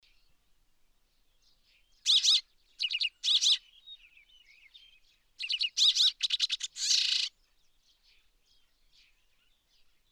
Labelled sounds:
Rock Sparrow (Petronia petronia)
- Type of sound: song
- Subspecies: brevirostris
- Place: Erdenesant, Mongolia
- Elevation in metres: 1430
- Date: 2013-05-23 06:25